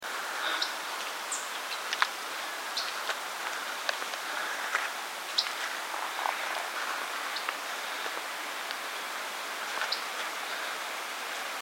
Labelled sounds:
Black-capped Flycatcher (Empidonax atriceps)
- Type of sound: call
- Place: Sheep Farm Area, Volcán Barú Road, Panama
- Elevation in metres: 2200
- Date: 2012-08-11 09:00